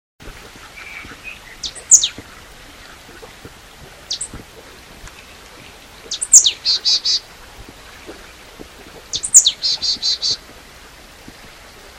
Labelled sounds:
Marsh Tit (Poecile palustris)
- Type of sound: call
- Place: Borovata gora, Strelcha, Bulgaria
- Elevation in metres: 480
- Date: 2015-04-23 13:48